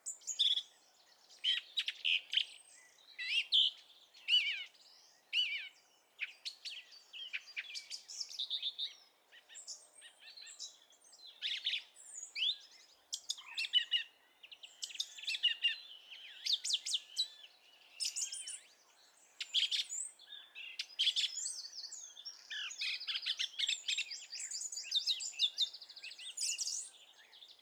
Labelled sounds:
Song Thrush (Turdus philomelos)
- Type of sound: song
- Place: Condé-sur-l'Escaut, Nord, Nord-Pas-de-Calais, France
- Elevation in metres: 20
- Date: 2016-02-24 07:30